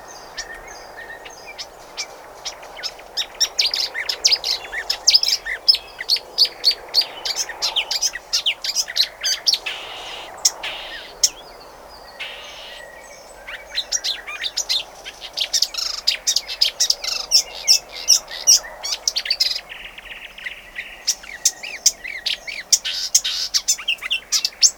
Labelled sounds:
Marsh Warbler (Acrocephalus palustris)
- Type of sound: song